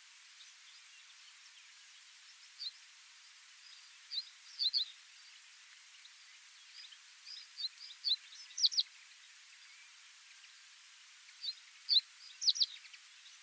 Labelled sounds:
Common Reed Bunting (Emberiza schoeniclus)
- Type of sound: song